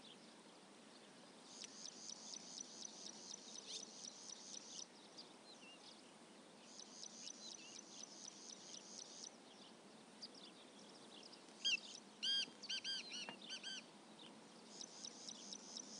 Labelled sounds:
Black Francolin (Francolinus francolinus)
- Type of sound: song